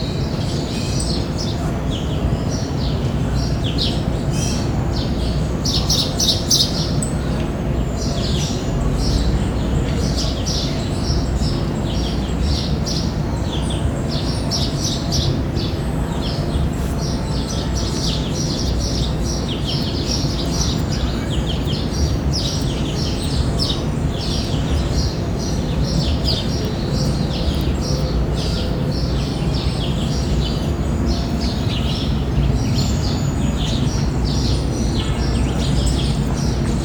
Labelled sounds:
House Sparrow (Passer domesticus)
- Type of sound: call